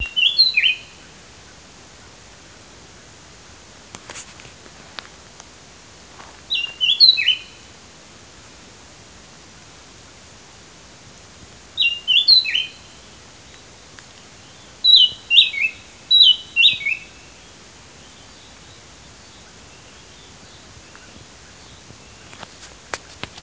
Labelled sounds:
Grey-breasted Wood Wren (Henicorhina leucophrys)
- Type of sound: song
- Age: adult
- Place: Patoyaco San Francisco, Putumayo, Colombia
- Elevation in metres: 1700
- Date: 2016-09-14 06:32